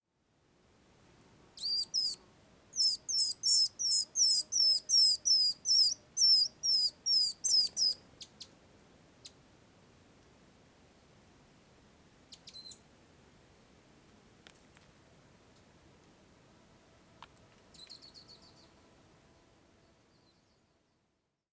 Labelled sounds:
Reunion Grey White-eye (Zosterops borbonicus)
- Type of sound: alarm call
- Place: Saint-Denis, Saint Denis, France
- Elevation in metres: 1200
- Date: 2014-11-18 12:00